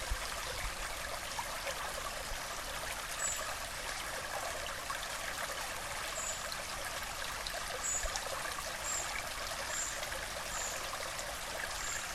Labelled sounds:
European Robin (Erithacus rubecula)
- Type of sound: alarm call
- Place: Crawfordsburn, North Down, Northern Ireland, United Kingdom
- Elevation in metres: 40
- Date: 2014-07-13 07:00
- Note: A juvenile Robin - with some adult-type plumage already moulted on lower chest - calling among dense shrubbery beside a stream in tall Beech woodland. The bird had reacted to my presence by calling. It remained hidden but I was able to observe it gradually retreat, perching further and further away. The call (audible at 0:03, 0:06 and roughly once per second thereafter) is the typical high-pitch siiiih note given by Robins when they are either nervous or - at times - curious but also somewhat agitated. Had I not seen the bird I don't know if I would have been able to locate it: because the sound is ventriloquial and can be hard to pinpoint. It is high-pitched and travels well even when - as here - uttered against a close backdrop of a rushing stream